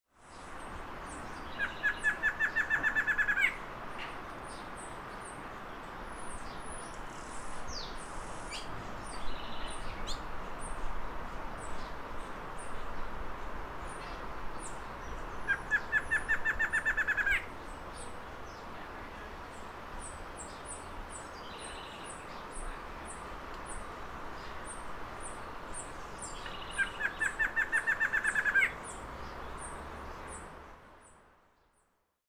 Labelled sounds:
Lined Antshrike (Thamnophilus tenuepunctatus)
- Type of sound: song
- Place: Casa Upano, Macas, Morona-Santiago, Ecuador
- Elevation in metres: 980
- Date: 2012-07-06 10:58
- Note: Song phrases from the male of a pair foraging in garden habitat